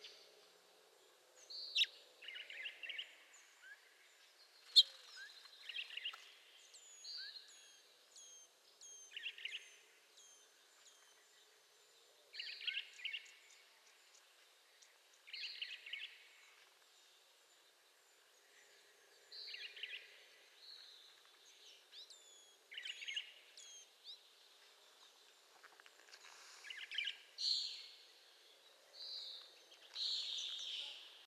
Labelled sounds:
Crissal Thrasher (Toxostoma crissale)
- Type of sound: call